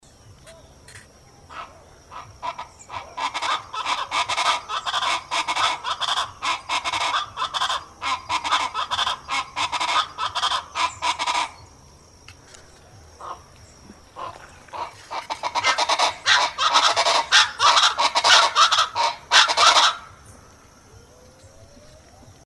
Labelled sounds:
Colombian Chachalaca (Ortalis columbiana)
- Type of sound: song
- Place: Finca Getzemani, Colombia
- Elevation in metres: 1500
- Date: 2020-09-10 16:00
- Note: grupo 4 individuos, no todos vocalizan